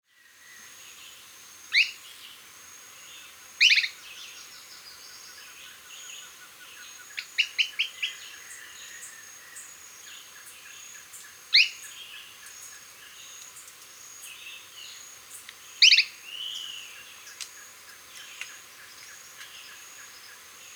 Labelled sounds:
Stripe-necked Tody-Tyrant (Hemitriccus striaticollis)
- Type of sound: song
- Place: Jandaíra, Bahia, Brazil
- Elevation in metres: 10
- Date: 2021-01-20 05:30